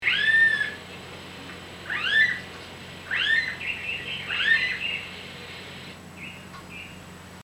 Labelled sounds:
Smooth-billed Ani (Crotophaga ani)
- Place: Km 04 - Laurentino - Santa Catarina, Brazil
- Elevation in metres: 350
- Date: 2008-11-02 11:10